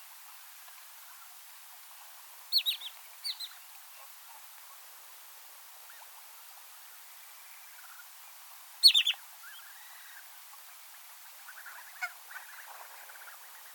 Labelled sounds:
Wood Sandpiper (Tringa glareola)
- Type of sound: call